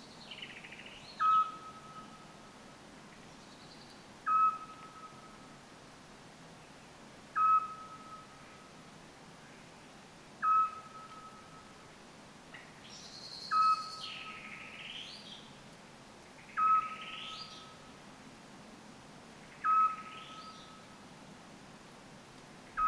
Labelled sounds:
Eurasian Scops Owl (Otus scops)
- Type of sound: song